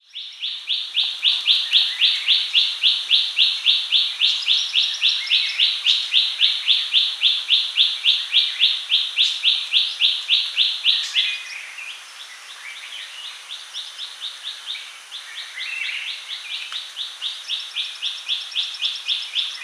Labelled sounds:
Little Spiderhunter (Arachnothera longirostra)
- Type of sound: song
- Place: Pha Chong Sai, Muang Yai, Wiang Kaen District, Chiang Rai, Thailand
- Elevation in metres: 650
- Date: 2023-03-12 14:45
- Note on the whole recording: Two birds present. Changes to the squeaky song at 0:54